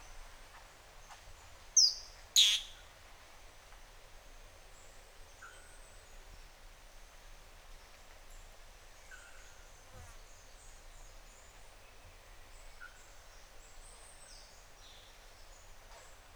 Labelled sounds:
Red-headed Manakin (Ceratopipra rubrocapilla)
- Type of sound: song
- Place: Uruçuca, Bahia, Brazil
- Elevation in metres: 150
- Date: 2023-11-05 09:55